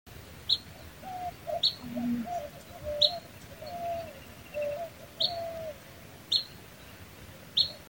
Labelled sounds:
Hammond's Flycatcher (Empidonax hammondii)
- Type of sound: call
- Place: San Isidro Chijilté, Teopisca, Chiapas, Mexico
- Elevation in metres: 1700
- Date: 2023-01-04 07:30